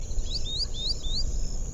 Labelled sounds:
Spotted Sandpiper (Actitis macularius)
- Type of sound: flight call
- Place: Minatitlan, refineria de SAnta Alejandrina, Veracruz, Mexico
- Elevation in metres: 40
- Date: 2015-07-28 07:00
- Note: wildtronics, one Solitary sandpiper take off at the same time. I guess that is Spotted